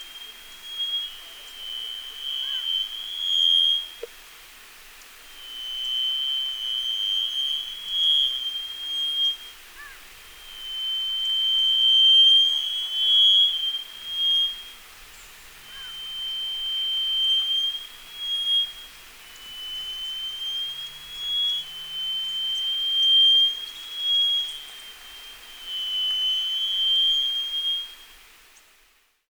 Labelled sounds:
Black-and-gold Cotinga (Lipaugus ater)
- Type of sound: canto